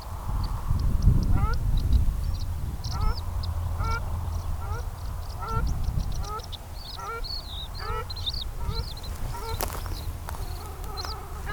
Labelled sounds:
Ruddy Shelduck (Tadorna ferruginea)
- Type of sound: flight call